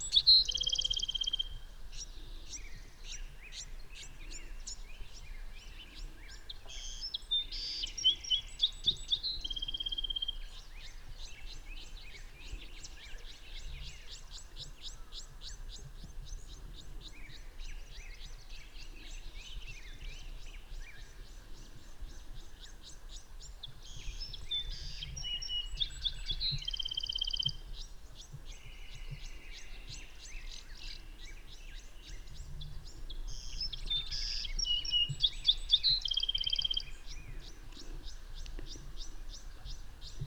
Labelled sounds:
Bewick's Wren (Thryomanes bewickii)
- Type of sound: song